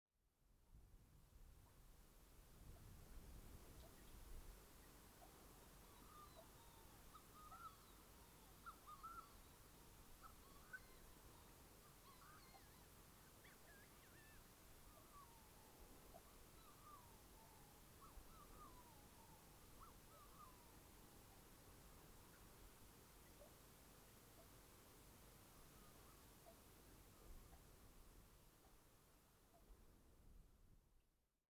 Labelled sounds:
Manx Shearwater (Puffinus puffinus)
- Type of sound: nocturnal flight call
- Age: adult
- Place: Rùm, Highland Council, Scotland, United Kingdom
- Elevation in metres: 10
- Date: 2023-04-30 04:01